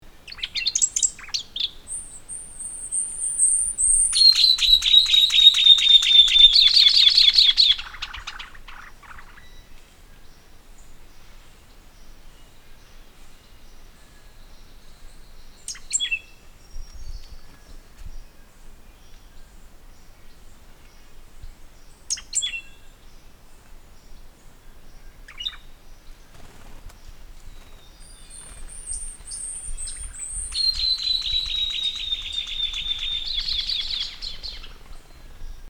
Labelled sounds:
Large-footed Finch (Pezopetes capitalis)
- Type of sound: call
- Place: Sendero Los Quetzales, Chiriqui Province, Panama
- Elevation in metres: 2350
- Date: 2009-03-21 17:50
- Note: cascade calls from a pair; the would give this series of calls whenever one of the birds flew to where the other was